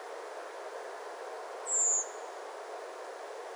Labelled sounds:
Redwing (Turdus iliacus)
- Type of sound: flight call, nocturnal flight call
- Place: Arrondissement de Caen (near Feuguerolles-Bully), Calvados, Normandie, France
- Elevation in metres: 60
- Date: 2024-02-27 23:30